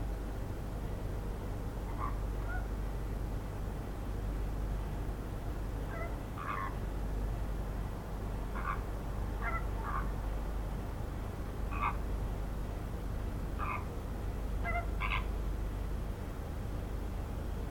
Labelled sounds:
Greater Flamingo (Phoenicopterus roseus)
- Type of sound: nocturnal flight call
- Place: Plaça Vila VNG - Catalunya, Spain
- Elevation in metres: 20
- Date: 2021-12-25 04:19